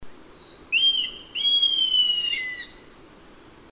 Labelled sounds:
Mountain Hawk-Eagle (Nisaetus nipalensis)
- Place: Chong Yen camp Site, Mae Wong NP, Thailand
- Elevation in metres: 1300
- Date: 2016-08-16 09:00